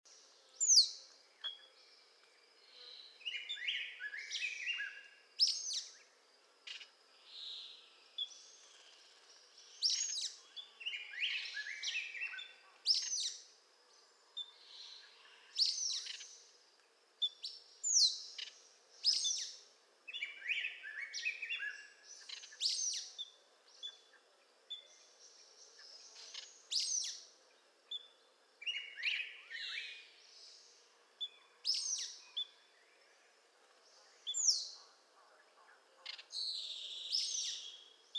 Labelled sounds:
Rose-throated Becard (Pachyramphus aglaiae)
- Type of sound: call
- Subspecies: albiventris
- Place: Minas Nuevas, Álamos, Sonora, Mexico
- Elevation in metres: 500
- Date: 2018-07-26 08:02
- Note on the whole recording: Arroyo Aguamarina; calls from pair; interval shortened at 0:56, more single, downslurred calls (differing from slightly upslurred juv Sulphur-bellied) after that, widely spaced with moderate gaps